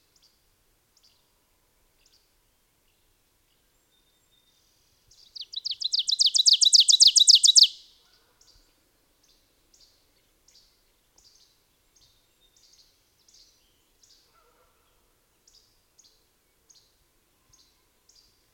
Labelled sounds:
Ovenbird (Seiurus aurocapilla)
- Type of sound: song